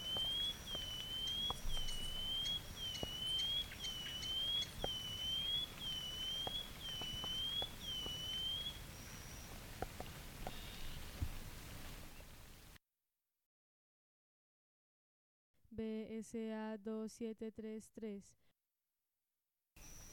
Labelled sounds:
Banded Antbird (Dichrozona cincta)